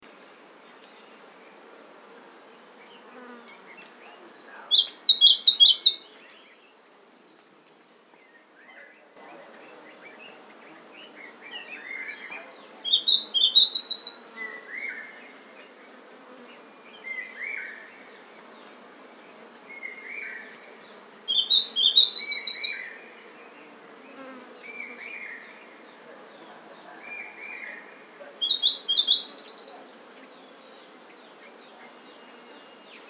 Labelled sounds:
White-spectacled Warbler (Phylloscopus intermedius)
- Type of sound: song
- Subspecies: zosterops
- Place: Laojunshan NP, Yibin, Sichuan, China
- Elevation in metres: 1450
- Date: 2013-05-22 07:10
- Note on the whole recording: Same individual as on XC158205, XC158206